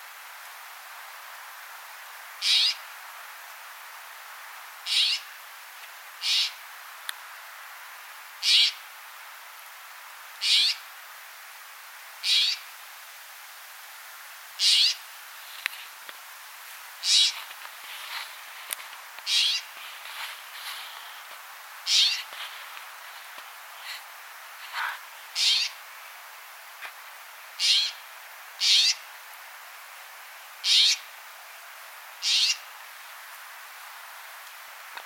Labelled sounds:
Woodhouse's Scrub Jay (Aphelocoma woodhouseii)
- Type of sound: call